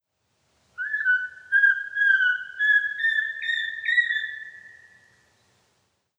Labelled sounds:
Eurasian Pygmy Owl (Glaucidium passerinum)
- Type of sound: song
- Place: Kåddis, Umeå, Västerbottens län, Sweden
- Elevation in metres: 60
- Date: 2022-07-23 04:00